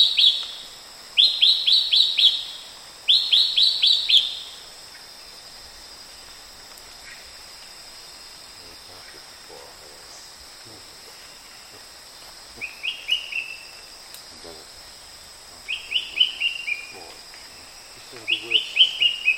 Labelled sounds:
Philippine Hawk-Cuckoo (Hierococcyx pectoralis)
- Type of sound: song